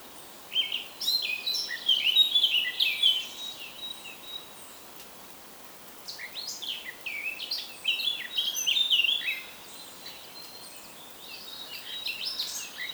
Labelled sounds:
Eurasian Blackcap (Sylvia atricapilla)